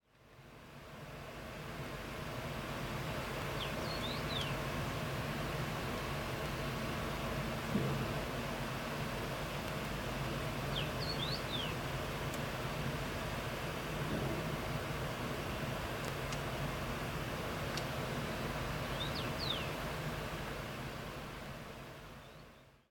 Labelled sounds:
Common Rosefinch (Carpodacus erythrinus)
- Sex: male
- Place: Sant'Omero, TE, Italy
- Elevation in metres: 150
- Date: 2023-01-31 17:00
- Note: Singing from tall poplars along the banks of Vibrata river, another one much more distant